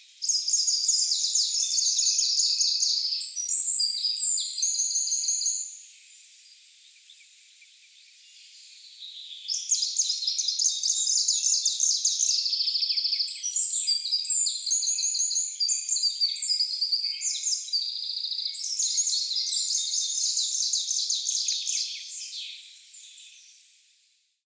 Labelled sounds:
Greenish Warbler (Phylloscopus trochiloides)
- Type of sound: song